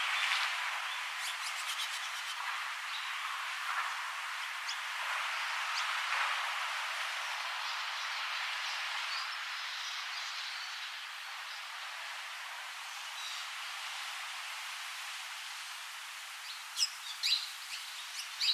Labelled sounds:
Cave Swallow (Petrochelidon fulva)
- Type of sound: call